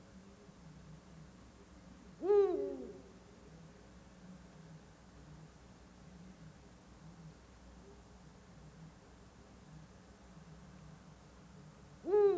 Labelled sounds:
Eurasian Eagle-Owl (Bubo bubo)
- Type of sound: song